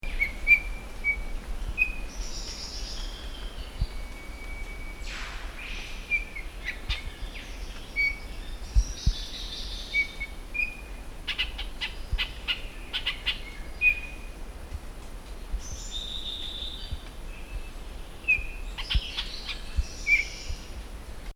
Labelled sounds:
Grey-headed Robin (Heteromyias cinereifrons)
- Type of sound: call, song
- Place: Mt Lewis, Atherton Tableland, Qld, Australia
- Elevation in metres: 1000